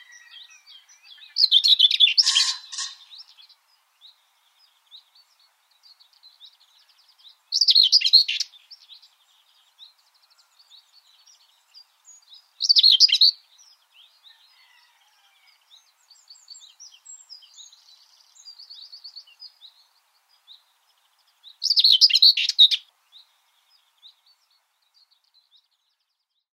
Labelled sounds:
Common Whitethroat (Curruca communis)
- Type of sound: song